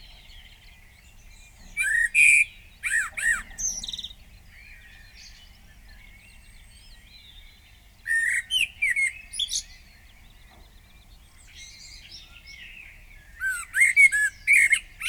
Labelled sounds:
Common Blackbird (Turdus merula)
- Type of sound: song